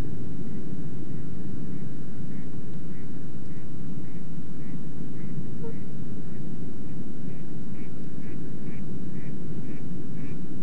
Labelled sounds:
Mallard (Anas platyrhynchos)
- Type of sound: nocturnal flight call